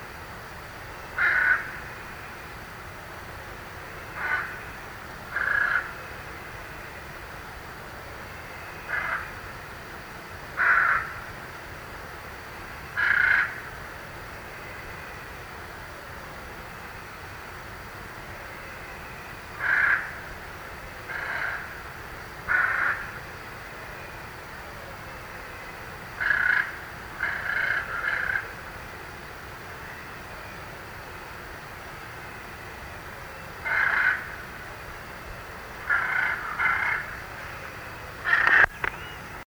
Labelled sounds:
Hyacinth Macaw (Anodorhynchus hyacinthinus)
- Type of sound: call